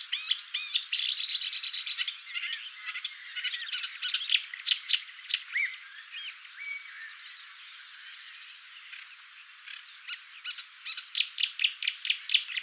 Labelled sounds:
Marsh Warbler (Acrocephalus palustris)
- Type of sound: song